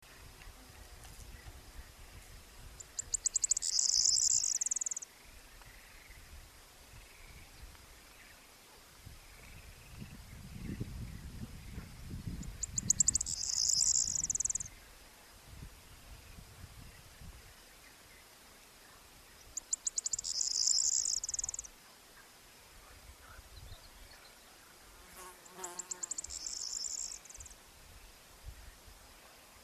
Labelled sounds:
Corn Bunting (Emberiza calandra)
- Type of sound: song
- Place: Planalto da Mourela, Montalegre, Vila Real, Portugal
- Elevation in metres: 1300
- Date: 2019-06-15 13:10